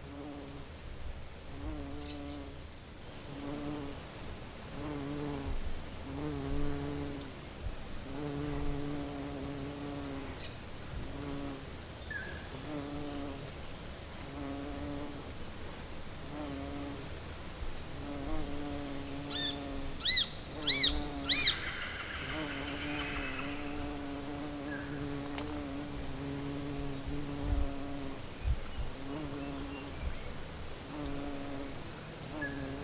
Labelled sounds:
Roadside Hawk (Rupornis magnirostris)
- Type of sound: song